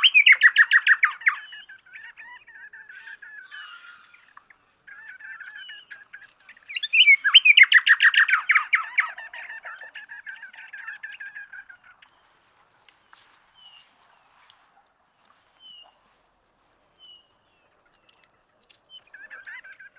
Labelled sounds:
Abyssinian Catbird (Sylvia galinieri)
- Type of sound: song